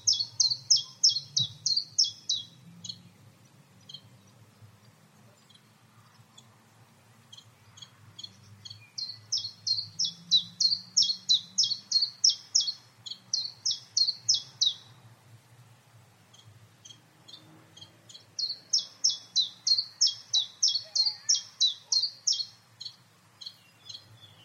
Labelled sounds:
Common Chiffchaff (Phylloscopus collybita)
- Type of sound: song